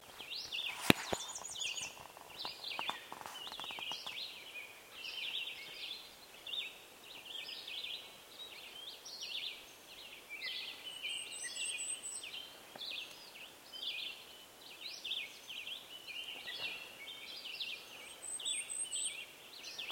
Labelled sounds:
Cape May Warbler (Setophaga tigrina)
- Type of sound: song
- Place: Northfield, La Vallée-de-la-Gatineau, Québec, Canada
- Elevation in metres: 170
- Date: 2015-05-22 06:30
- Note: Singing from top of tree at edge of overgrown meadow surrounded by 2nd growth mixed forest. Two variations of call on recording